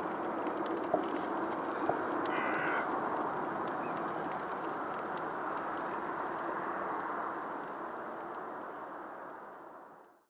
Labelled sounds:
Hooded Crow (Corvus cornix)
- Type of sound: call